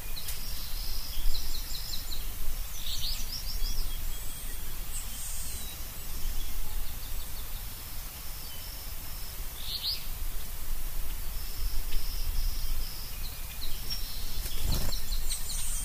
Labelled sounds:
Alder Flycatcher (Empidonax alnorum)
- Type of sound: song